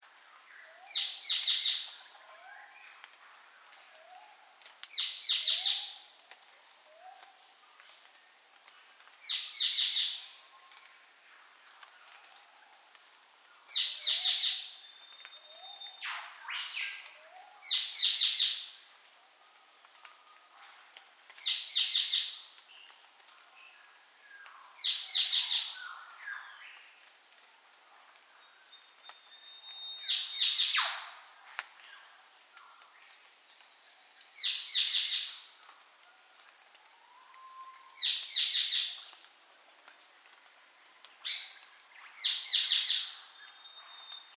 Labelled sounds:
Rufous Scrubbird (Atrichornis rufescens)
- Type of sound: song
- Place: Upper Horseshoe Creek, Kyogle Council, New South Wales, Australia
- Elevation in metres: 1100
- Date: 2019-08-19 07:00